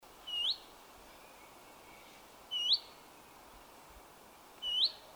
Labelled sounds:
Willow Warbler (Phylloscopus trochilus)
- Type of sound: call
- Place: Waverley District (near Hindhead), Surrey, England, United Kingdom
- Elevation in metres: 240
- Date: 2014-05-24 10:30